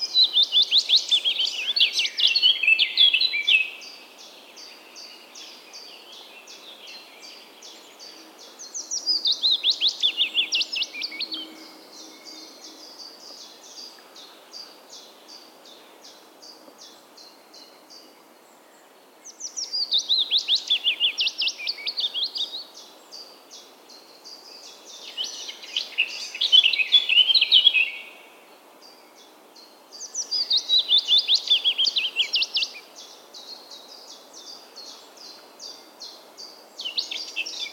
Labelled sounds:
Willow Warbler (Phylloscopus trochilus)
- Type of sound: song